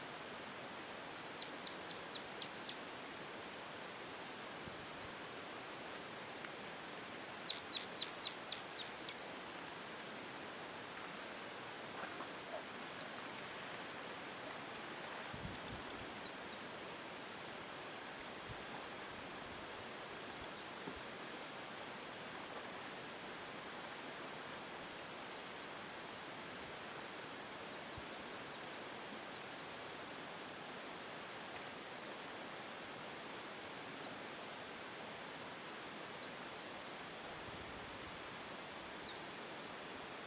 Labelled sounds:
Ash-breasted Sierra Finch (Geospizopsis plebejus)
- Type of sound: call
- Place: Cochinoca, Jujuy, Argentina
- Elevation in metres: 3500
- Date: 2015-07-31 10:30
- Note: A orillas de la laguna que se forma pasando Doncellas